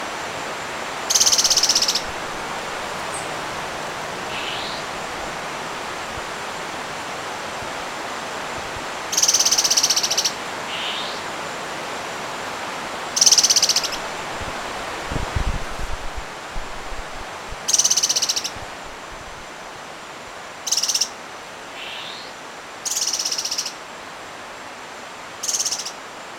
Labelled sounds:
Spot-winged Antbird (Myrmelastes leucostigma)
- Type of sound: alarm call
- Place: NE Oxapampa, Pasco, Peru
- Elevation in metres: 800
- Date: 2012-06-20 12:00